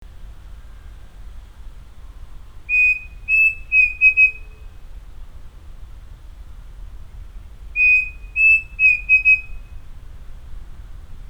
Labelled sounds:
Pavonine Cuckoo (Dromococcyx pavoninus)
- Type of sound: song
- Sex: male
- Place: Tenente Portela, Tenente Portela, Rio Grande do Sul, Brazil
- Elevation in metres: 420
- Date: 2009-09-26 00:00